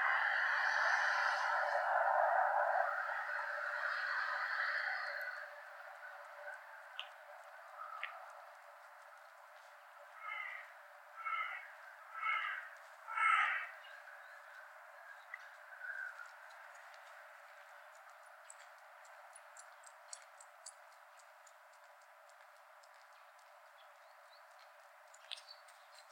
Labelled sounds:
Carrion Crow (Corvus corone)
- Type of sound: call